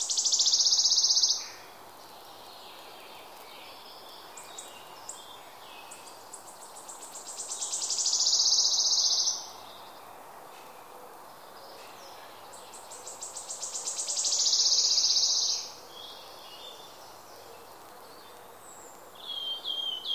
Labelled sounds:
Wood Warbler (Phylloscopus sibilatrix)
- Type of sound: song